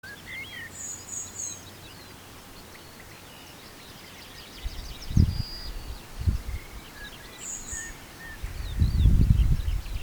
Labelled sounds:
Common Blackbird (Turdus merula)
- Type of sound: flight call
- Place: Indyrchi, Yantikovsky District, Chuvashia Republic, Russian Federation
- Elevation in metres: 160
- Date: 2022-06-25 02:30